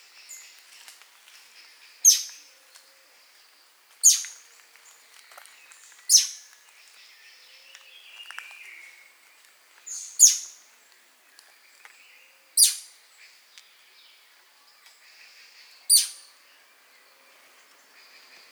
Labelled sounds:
Ceara Gnateater (Conopophaga cearae)